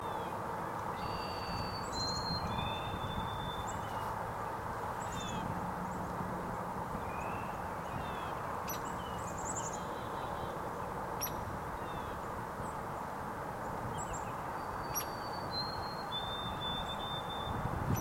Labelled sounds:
White-throated Sparrow (Zonotrichia albicollis)
- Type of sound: song
- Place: Peterborough, Peterborough County, Ontario, Canada
- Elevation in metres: 220
- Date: 2015-04-21 05:30
- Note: White-throated Sparrow singing from front lawn near feeder. Also a hairy/downy and frog in recording